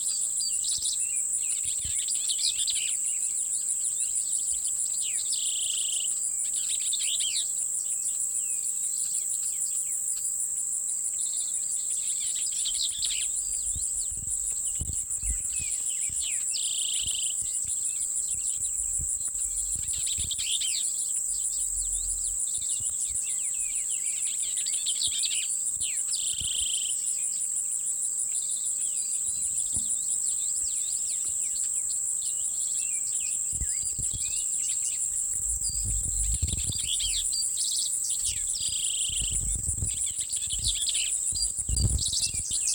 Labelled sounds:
Bell's Vireo (Vireo bellii)
- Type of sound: song